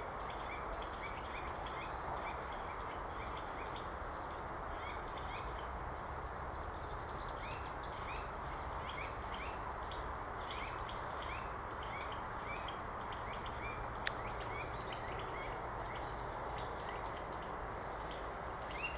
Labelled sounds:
Eurasian Nuthatch (Sitta europaea)